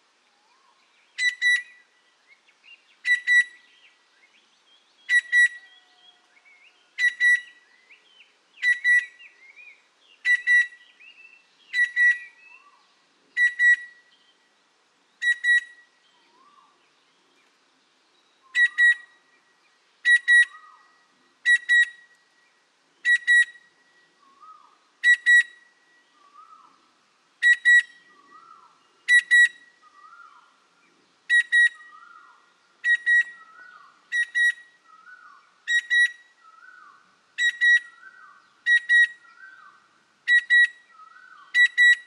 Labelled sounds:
Chestnut-winged Cuckoo (Clamator coromandus)